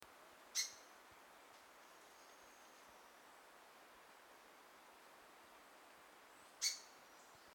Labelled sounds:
White-throated Spadebill (Platyrinchus mystaceus)
- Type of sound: call
- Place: Affluente, Amazonas, Peru
- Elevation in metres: 1200
- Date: 2006-12-14